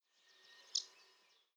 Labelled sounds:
Eurasian Crag Martin (Ptyonoprogne rupestris)
- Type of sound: flight call
- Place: Le Reposoir, Haute-Savoie, Auvergne-Rhône-Alpes, France
- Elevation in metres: 1800
- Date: 2020-06-13 07:30